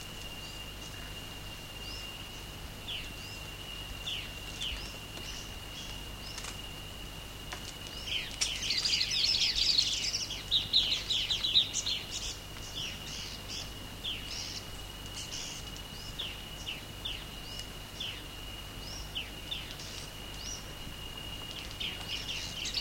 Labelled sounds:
Three-striped Flycatcher (Conopias trivirgatus)